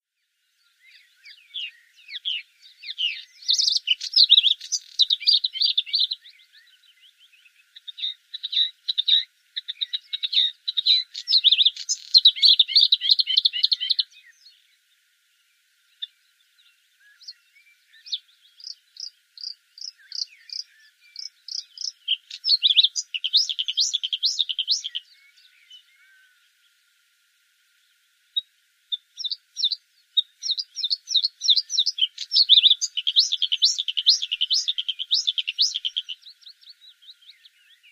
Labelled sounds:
Bluethroat (Luscinia svecica)
- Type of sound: song
- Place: Fieler Moor, Dithmarschen, Schleswig-Holstein, Germany
- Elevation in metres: 0
- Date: 2013-04-18 06:01
- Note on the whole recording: Sound was trapped in degenerated bogland with reeds, ditches and shrubs. Bird sang within two hours every quarter of an hour from the same shrub where the recorder was located. Pauses and many parts of song with wind noise omitted. Same bird as XC130256